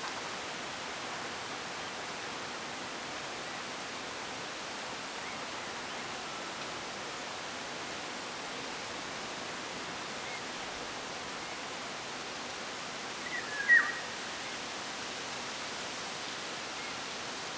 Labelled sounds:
Eurasian Golden Oriole (Oriolus oriolus)
- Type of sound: song